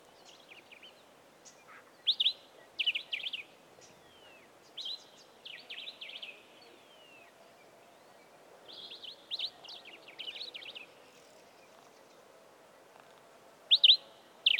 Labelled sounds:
Sombre Greenbul (Andropadus importunus)
- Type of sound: song
- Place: Makana Local Municipality (near Glen Ambrose), Western District, Eastern Cape, South Africa
- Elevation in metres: 420
- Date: 2021-03-28 07:30